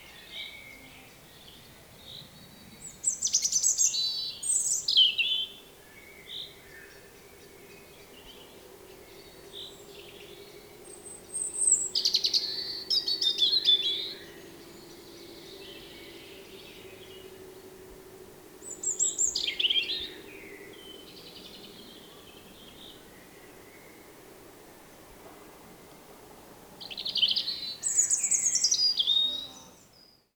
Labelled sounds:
European Robin (Erithacus rubecula)
- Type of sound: song